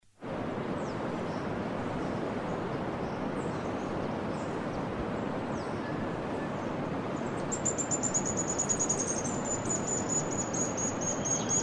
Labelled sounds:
Ash-browed Spinetail (Cranioleuca curtata)
- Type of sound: song
- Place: Manu Road San Pedro, Peru
- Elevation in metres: 1300
- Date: 2006-05-18 10:00